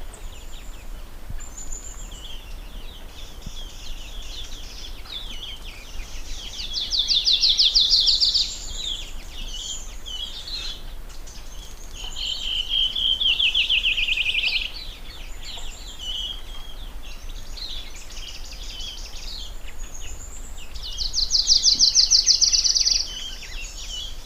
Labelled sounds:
Rand's Warbler (Randia pseudozosterops)
- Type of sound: song